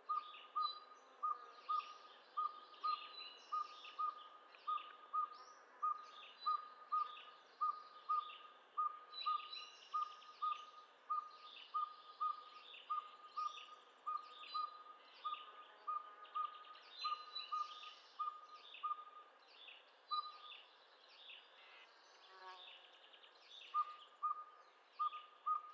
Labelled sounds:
Mountain Pygmy Owl (Glaucidium gnoma)
- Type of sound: song